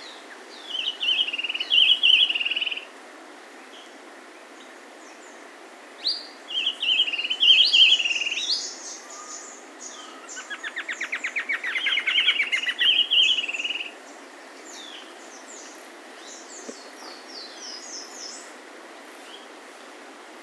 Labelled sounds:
Large-billed Antwren (Herpsilochmus longirostris)